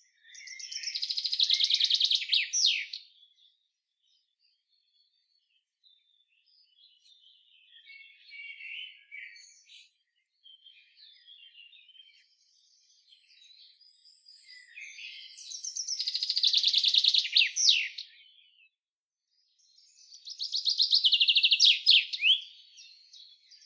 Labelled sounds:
Common Chaffinch (Fringilla coelebs)
- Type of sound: song